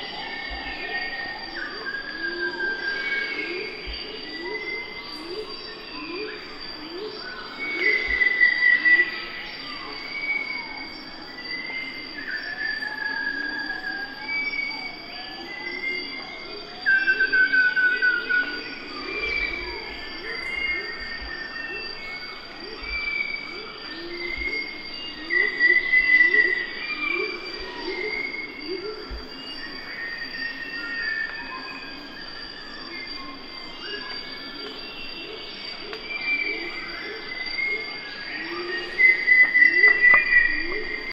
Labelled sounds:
Banded Yellow Robin (Gennaeodryas placens)
- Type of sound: song